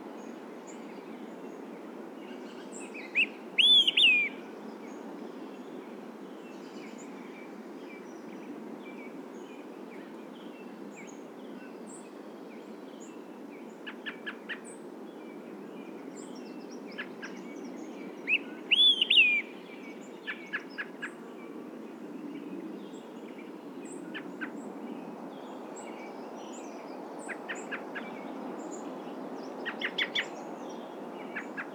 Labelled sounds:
Olive-sided Flycatcher (Contopus cooperi)
- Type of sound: song